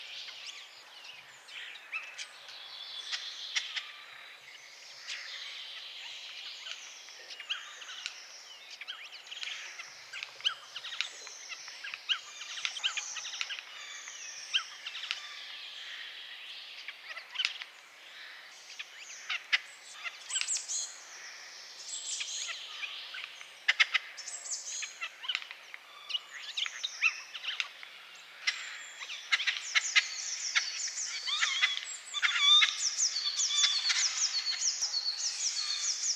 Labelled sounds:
Eurasian Jay (Garrulus glandarius)
- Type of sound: different interaction calls
- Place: Chassey, Côte-d'Or, Bourgogne-Franche-Comté, France
- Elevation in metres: 340
- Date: 2023-03-22 09:00
- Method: in the hand